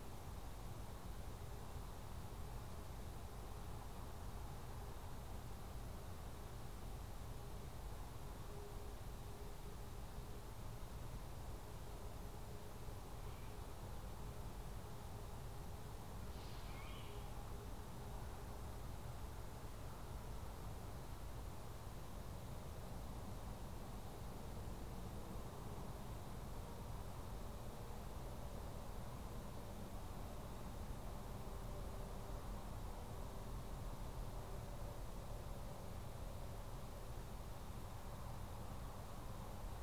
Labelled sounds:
Great Horned Owl (Bubo virginianus)